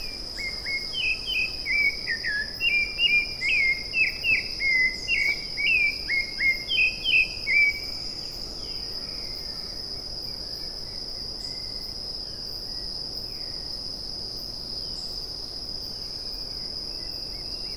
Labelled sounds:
Rufous-bellied Thrush (Turdus rufiventris)
- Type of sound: song
- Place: Parque Nacional Iguazú: Ruta 101, Argentina
- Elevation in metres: 220
- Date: 2022-12-09 06:41
- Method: in the hand
- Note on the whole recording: Cantandom a 1mt del suelo de la selva. Singing at 1 mt from the ground